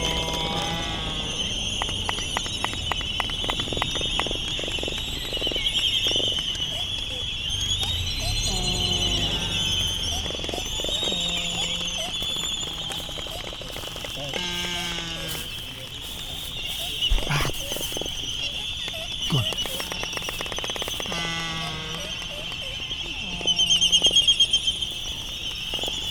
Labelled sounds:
Laysan Albatross (Phoebastria immutabilis)